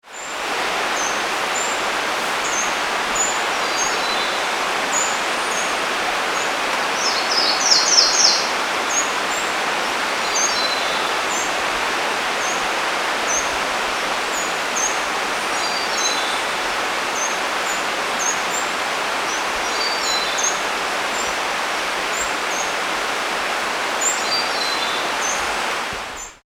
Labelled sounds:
Yellowish Flycatcher (Empidonax flavescens)
- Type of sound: begging call
- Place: Cusuco National Park, Honduras
- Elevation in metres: 1731
- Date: 2015-06-09 08:45
- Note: Begging calls from a single juvenile bird